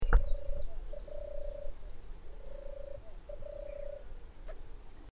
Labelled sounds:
European Turtle Dove (Streptopelia turtur)
- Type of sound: song
- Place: Great Britain (near Snettisham), Norfolk, England, United Kingdom
- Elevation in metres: 0
- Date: 2021-07-02 09:30